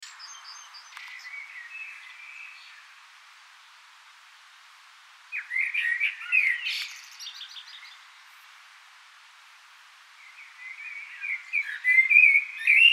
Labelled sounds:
Common Blackbird (Turdus merula)
- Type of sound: song
- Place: Wilhelmshaven, Niedersachsen, Germany
- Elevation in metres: 4
- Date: 2015-03-08 06:04
- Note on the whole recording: City Thrush, urban area, on tree top, follows XC216363, in background individual of XC216359 can be heard